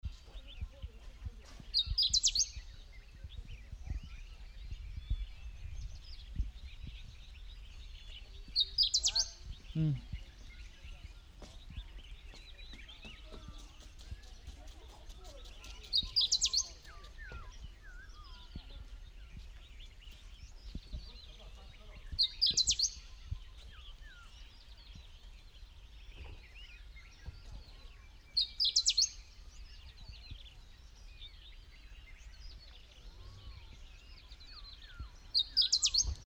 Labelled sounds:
Pale-footed Bush Warbler (Urosphena pallidipes)
- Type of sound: song
- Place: Chongzuo Shi, Guangxi Zhuangzuzizhiqu, China
- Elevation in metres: 220
- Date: 2021-04-05 09:17